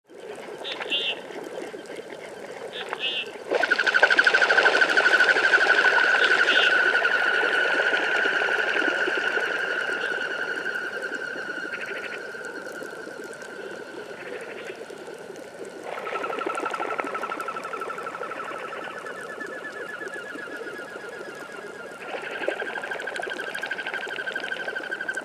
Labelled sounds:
Common Goldeneye (Bucephala clangula)
- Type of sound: song
- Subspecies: clangula
- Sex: female, male
- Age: adult
- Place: Gmina Serock (near Serock), Powiat legionowski, Mazowieckie, Poland
- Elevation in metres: 110
- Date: 2021-01-29 16:00
- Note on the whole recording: Flock of birds flushed by White-tailed Eagle - voice in 0:40.000